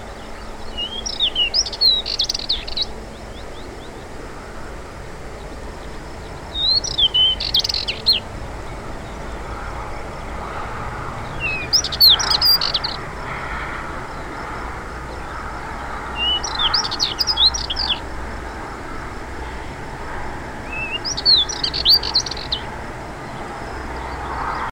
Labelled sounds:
Spectacled Warbler (Curruca conspicillata)
- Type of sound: song